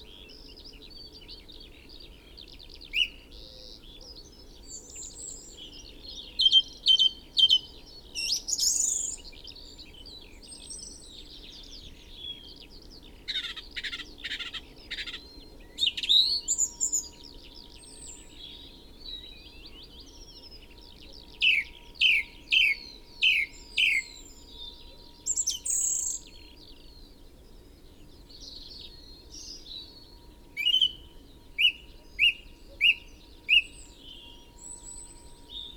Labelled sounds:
Song Thrush (Turdus philomelos)
- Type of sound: song